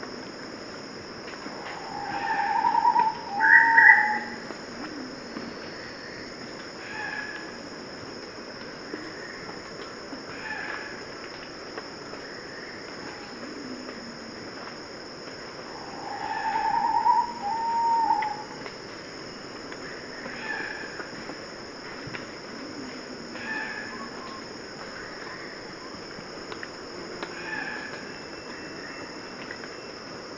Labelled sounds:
Papuan Pitta (Erythropitta macklotii)
- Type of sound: Song